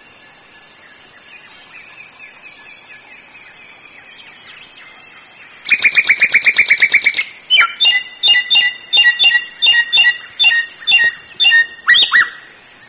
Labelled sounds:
Bare-throated Whistler (Pachycephala nudigula)
- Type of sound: song